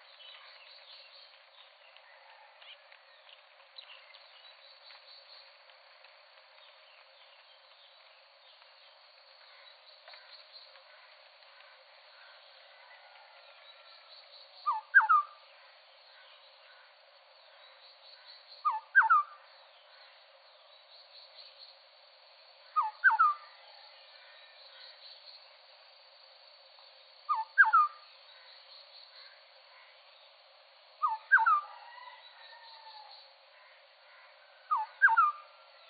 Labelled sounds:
Black-hooded Oriole (Oriolus xanthornus)